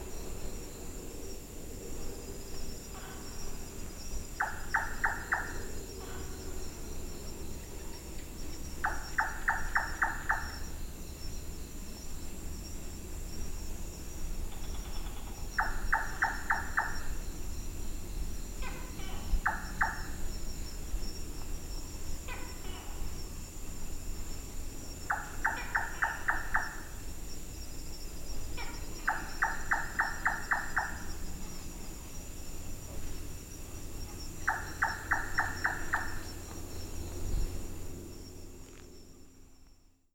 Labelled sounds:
Large-tailed Nightjar (Caprimulgus macrurus)
- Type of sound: song